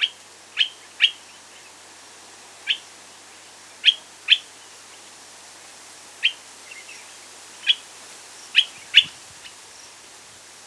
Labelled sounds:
Dark-capped Bulbul (Pycnonotus tricolor)